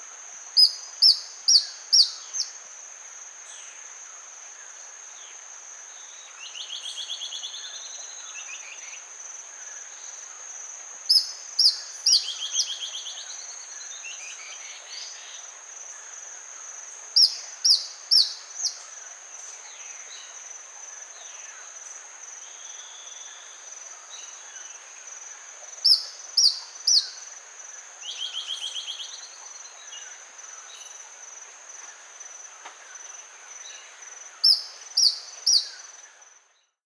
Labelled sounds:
Magdalena Antbird (Sipia palliata)
- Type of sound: song
- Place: Rio Claro, Doradal, Antioquia, Colombia
- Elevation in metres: 400
- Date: 2018-07-14 06:30